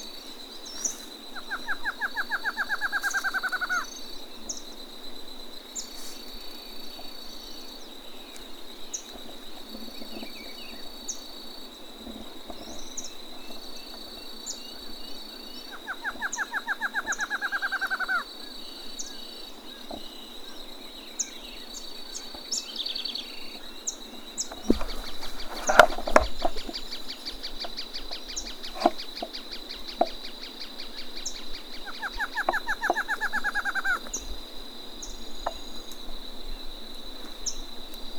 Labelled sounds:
Barred Antshrike (Thamnophilus doliatus)
- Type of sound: song